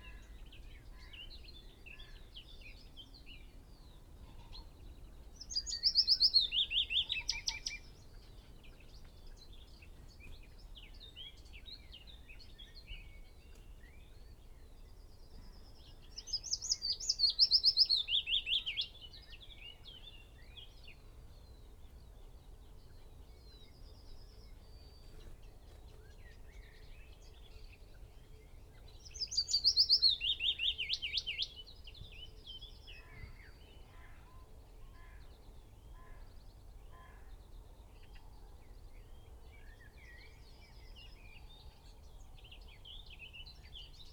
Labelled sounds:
Willow Warbler (Phylloscopus trochilus)
- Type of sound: song